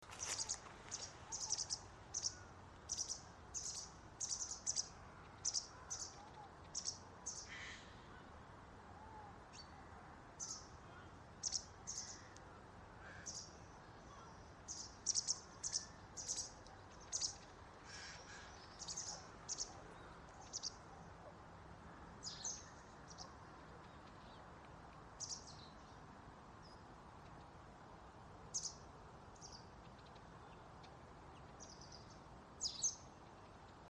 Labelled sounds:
White Wagtail (Motacilla alba)
- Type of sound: flight call
- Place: Margem do Rio Minho, Vila Nova de Cerveira, Viana do Castelo, Portugal
- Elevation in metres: 0
- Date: 2017-11-18 11:46